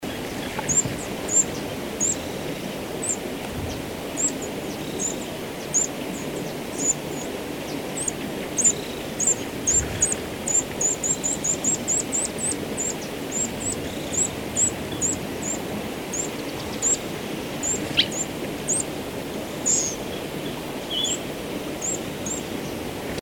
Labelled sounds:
Brown-capped Tit-Spinetail (Leptasthenura fuliginiceps)
- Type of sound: call
- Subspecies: paranensis
- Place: Argentina Salta: Finca El Candado, Argentina
- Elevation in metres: 2920
- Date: 2009-03-27 15:45